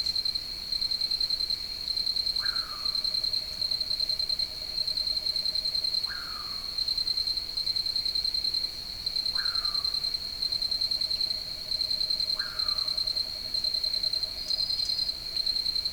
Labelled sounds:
Ocellated Poorwill (Nyctiphrynus ocellatus)
- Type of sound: song